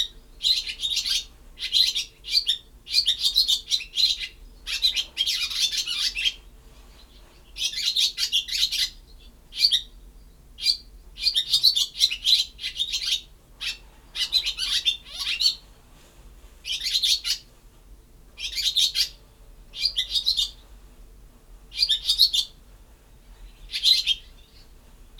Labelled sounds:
Barn Swallow (Hirundo rustica)
- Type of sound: call